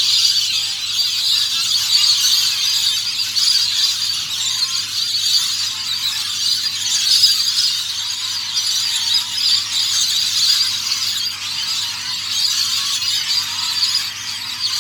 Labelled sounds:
Red-collared Lorikeet (Trichoglossus rubritorquis)
- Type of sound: call